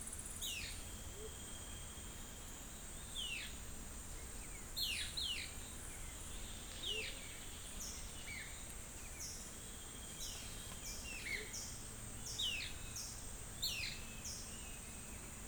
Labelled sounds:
Golden-collared Manakin (Manacus vitellinus)
- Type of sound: song